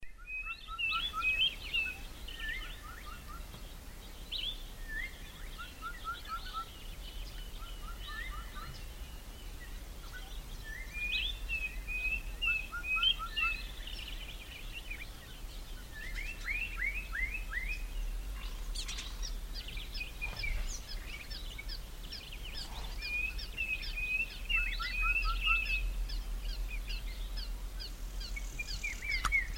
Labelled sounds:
Klaas's Cuckoo (Chrysococcyx klaas)
- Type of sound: call
- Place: Port Elizabeth, Port Elizabeth, Eastern Cape, South Africa
- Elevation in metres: 40